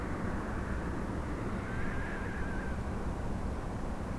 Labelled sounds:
Western Barn Owl (Tyto alba)
- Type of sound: nocturnal flight call
- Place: Fléron, Liège, Wallonie, Belgium
- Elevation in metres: 200
- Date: 2023-03-20 01:02